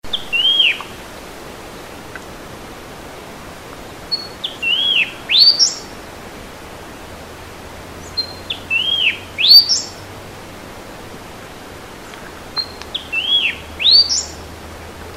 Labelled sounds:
Eastern Bristlebird (Dasyornis brachypterus)
- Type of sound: song
- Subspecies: monoides
- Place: Barren Grounds, The Council of the Municipality of Kiama, New South Wales, Australia
- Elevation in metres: 650
- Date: 2015-01-31 07:30
- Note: A bird singing from thick undergrowth, close to extensive heath